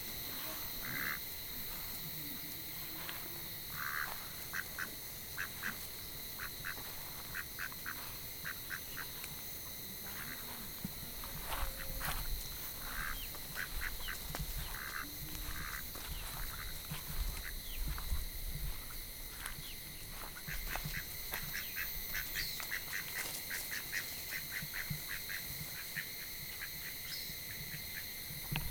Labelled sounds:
Mallard (Anas platyrhynchos)
- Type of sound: alarm call
- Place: Imapul, Vanuatu
- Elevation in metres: 240
- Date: 2021-01-07 06:00